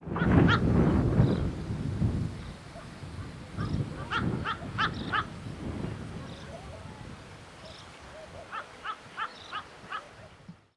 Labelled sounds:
Northern Raven (Corvus corax)
- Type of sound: flight call
- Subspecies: tingitanus
- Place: Maxorata (near Betancuria), Las Palmas, Canarias, Spain
- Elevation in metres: 220
- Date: 2016-04-08 12:00